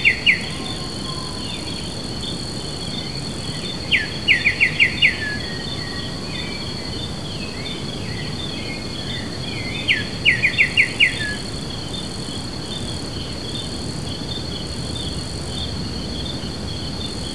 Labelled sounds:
White-winged Becard (Pachyramphus polychopterus)
- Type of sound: song